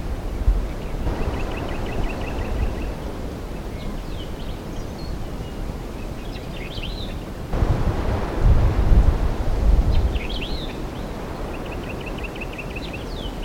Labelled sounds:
White-eyed Vireo (Vireo griseus)
- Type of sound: song